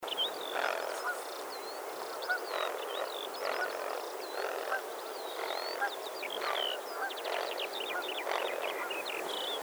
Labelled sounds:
White-faced Heron (Egretta novaehollandiae)
- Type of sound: call
- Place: Ben Ohau, Mackenzie District, Canterbury, New Zealand
- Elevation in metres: 500
- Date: 2015-11-16 17:30